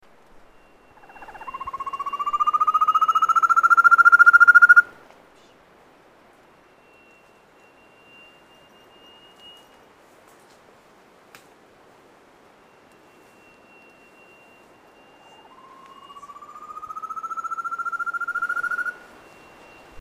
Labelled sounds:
Rufous-tailed Antthrush (Chamaeza ruficauda)
- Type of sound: song
- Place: Itatiaia, Brazil
- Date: 2011-05-16